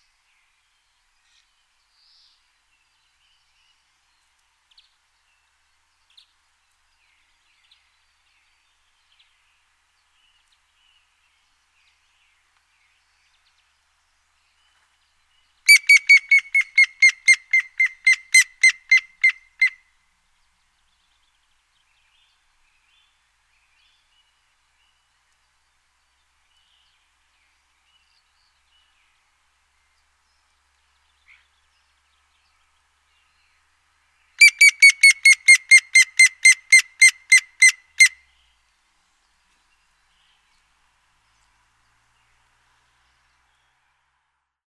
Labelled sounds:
Grey-headed Woodpecker (Picus canus)
- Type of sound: song